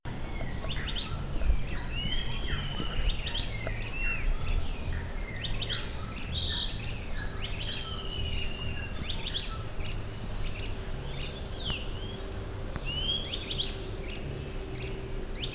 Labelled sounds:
Sooty-headed Tyrannulet (Phyllomyias griseiceps)
- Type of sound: song
- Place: Torti, San Francisco Nature Reserve, Panama
- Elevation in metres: 320
- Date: 2017-02-22 06:42